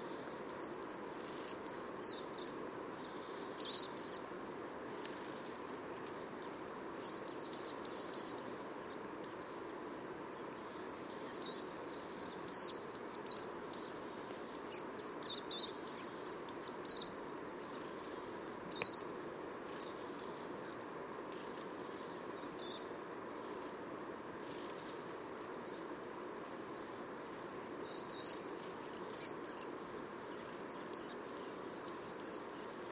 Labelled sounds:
Coal Tit (Periparus ater)
- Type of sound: alarm call